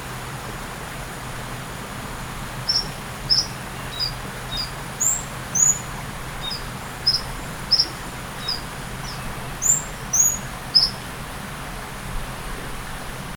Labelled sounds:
Scaly-breasted Hummingbird (Phaeochroa cuvierii)
- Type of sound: song